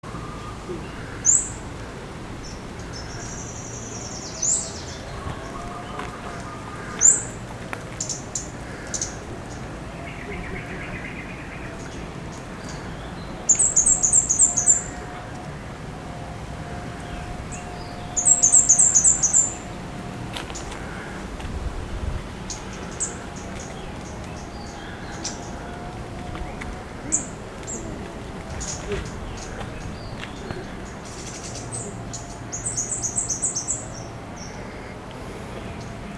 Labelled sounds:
Scarlet-backed Flowerpecker (Dicaeum cruentatum)
- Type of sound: flight call
- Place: Tambon Sam Roi Yot, Amphoe Sam Roi Yot, Chang Wat Prachuap Khiri Khan, Thailand
- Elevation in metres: 80
- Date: 2016-01-24 08:30